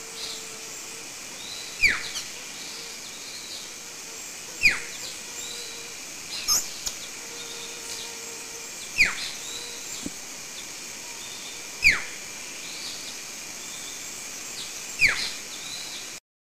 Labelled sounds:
Black-chested Jay (Cyanocorax affinis)
- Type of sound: call